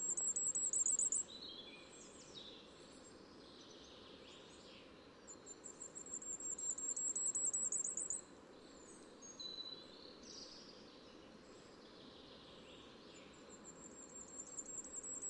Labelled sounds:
Common Firecrest (Regulus ignicapilla)
- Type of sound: song